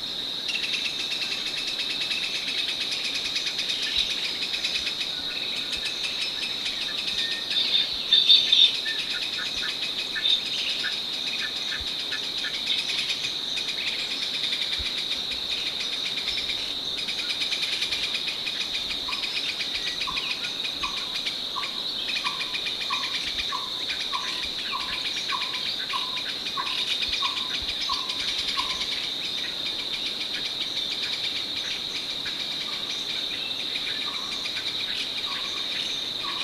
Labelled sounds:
Tanzanian Illadopsis (Illadopsis distans)